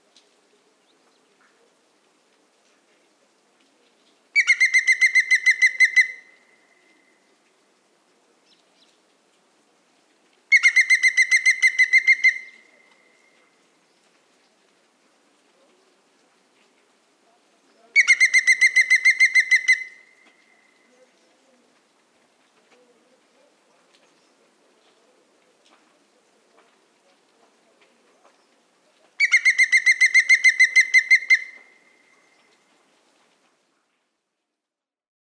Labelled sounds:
Levaillant's Woodpecker (Picus vaillantii)
- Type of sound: song